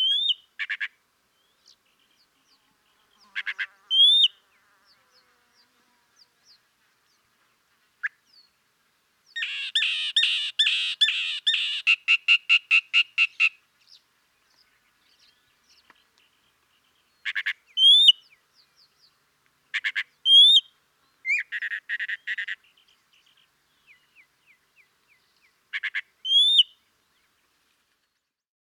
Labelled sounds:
Patagonian Mockingbird (Mimus patagonicus)
- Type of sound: song